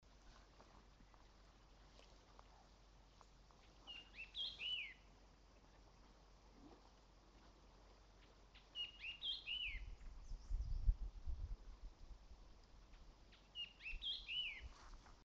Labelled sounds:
Brown Parrotbill (Cholornis unicolor)
- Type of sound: song
- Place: Singalila Forest, Darjeeling, West Bengal, India
- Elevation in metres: 2900
- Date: 2015-02-21 08:00